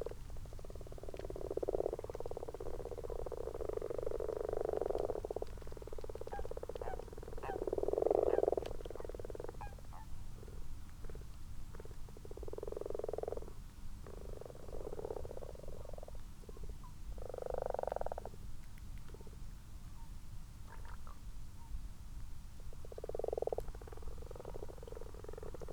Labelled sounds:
Common Frog (Rana temporaria)
- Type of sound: advertisement call